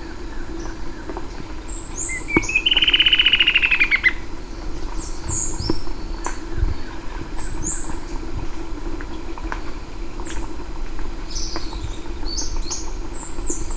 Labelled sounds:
'Inambari-Tambopata' Antwren (Herpsilochmus sp)
- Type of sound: song